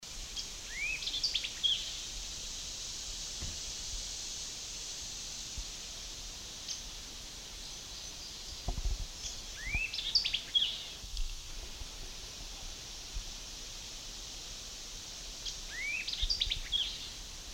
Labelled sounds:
White-eyed Vireo (Vireo griseus)
- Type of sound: song
- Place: Gladie Visitor Center, Kentucky, United States
- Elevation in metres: 220
- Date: 2015-07-21 12:00